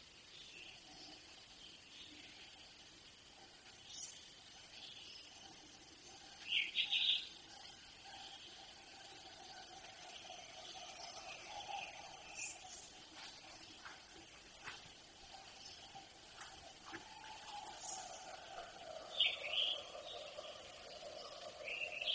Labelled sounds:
Yellow-rumped Flycatcher (Ficedula zanthopygia)
- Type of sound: song